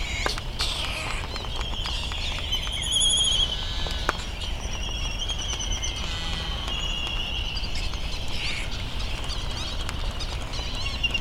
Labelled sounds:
Laysan Albatross (Phoebastria immutabilis)